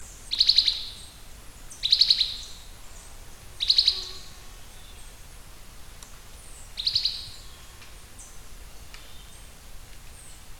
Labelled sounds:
Tyrannine Woodcreeper (Dendrocincla tyrannina)
- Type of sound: call
- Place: San Isidro lodge, Napo, Ecuador
- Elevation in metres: 1800
- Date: 2006-02-12 17:00
- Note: ID certainty 100%. (Archiv. tape 191 side A track 33 seq. A)